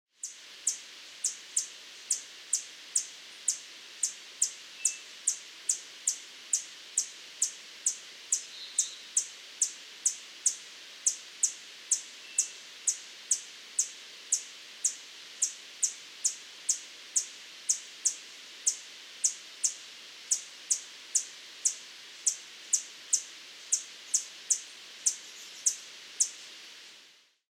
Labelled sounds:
Violet Sabrewing (Campylopterus hemileucurus)
- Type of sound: song
- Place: Cabañas los Quetzales, Panama
- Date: 2015-03-02 15:00